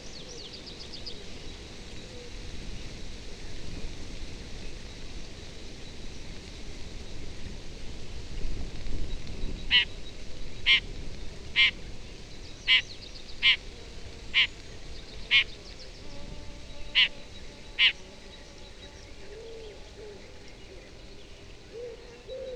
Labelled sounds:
Red-backed Shrike (Lanius collurio)
- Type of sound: song